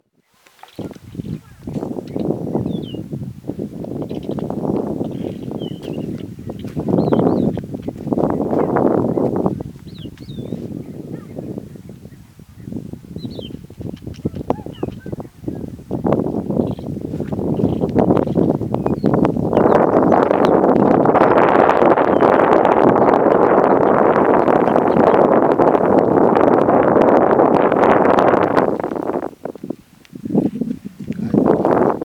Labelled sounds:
Desert Wheatear (Oenanthe deserti)
- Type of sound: song
- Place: Tanot, Jaisalmer, Rajasthan, India
- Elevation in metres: 90
- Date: 2015-11-22 10:30
- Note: Bird was peached and singing song